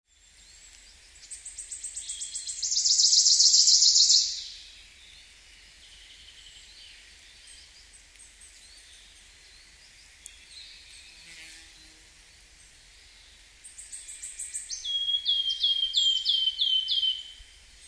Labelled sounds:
Wood Warbler (Phylloscopus sibilatrix)
- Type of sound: song
- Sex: male
- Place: Gmina Bircza (near Bircza), przemyski, Województwo podkarpackie, Poland
- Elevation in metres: 280
- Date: 2017-05-02 11:00
- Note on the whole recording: Interesting bird partly using motives similar to Phylloscopus bonelli. Bird also reacting to the played cal of P. bonelli and P. sibilatrix. While P. sibilatrix do not usually react on call of P. bonelli